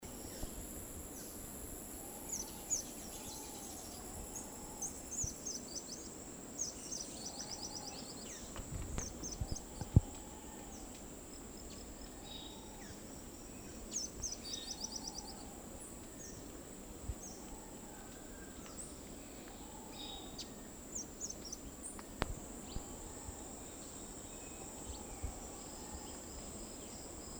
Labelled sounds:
Grey Elaenia (Myiopagis caniceps)
- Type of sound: song
- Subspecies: parambae
- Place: 20km NNE Pedro Vicente Maldonado, Imbabura, Ecuador
- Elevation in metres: 500
- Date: 1997-07-14 09:45
- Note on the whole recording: Natural song from bird in mixed flock. Wing flutter at 2:32 probably from this bird (unseen)